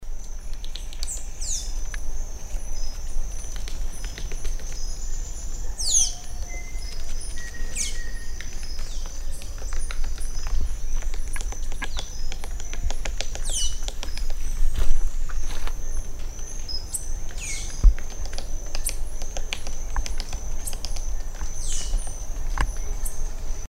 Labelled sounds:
Stripe-cheeked Woodpecker (Piculus callopterus)
- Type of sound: pecking
- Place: Altos de Cerro Azul, Eastern Panama, Panama
- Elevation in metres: 850
- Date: 2009-03-28
- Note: Pecking on dead branch